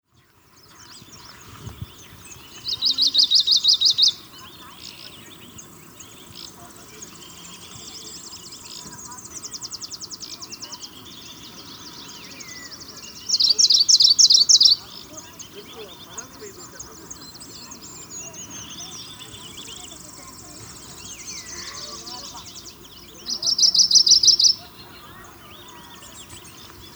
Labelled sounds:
Greenish Warbler (Phylloscopus trochiloides)
- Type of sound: song
- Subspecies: trochiloides
- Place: Chelela, Paro, Bhutan
- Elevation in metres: 3900
- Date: 2018-06-09 12:00
- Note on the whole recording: Above forest limit in Rhododendron with scattered low spruce. Photographed. Mono. Røde NTG-3/MixPre-3